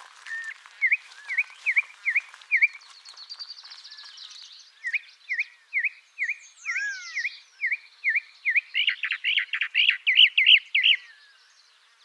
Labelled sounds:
Northern Mockingbird (Mimus polyglottos)
- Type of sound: song